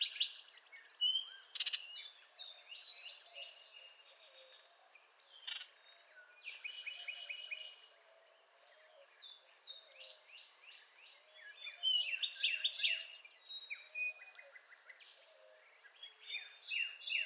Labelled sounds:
Streak-backed Oriole (Icterus pustulatus)
- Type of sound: call